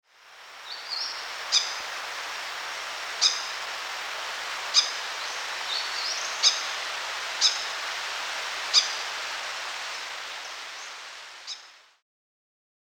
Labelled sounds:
Visayan Fantail (Rhipidura albiventris)
- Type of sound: call
- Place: Mt Canlaon, Negros, Philippines